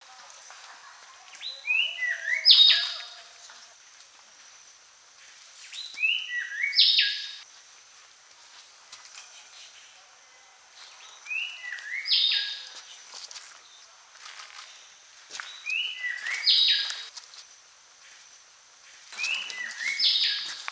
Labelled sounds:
Mangrove Whistler (Pachycephala cinerea)
- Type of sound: song
- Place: Kuala Selangor, Selangor., Malaysia
- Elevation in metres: 10
- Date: 2017-08-14 09:30